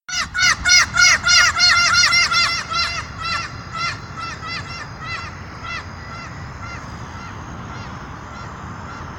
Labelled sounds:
Yellow-crowned Amazon (Amazona ochrocephala)
- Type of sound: song
- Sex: female, male
- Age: adult
- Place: Punta Cháme, Provincia Panamá Oeste, Panamá, Panama
- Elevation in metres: 10
- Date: 2019-12-16 07:00
- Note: The pair flushed from a tree directly above us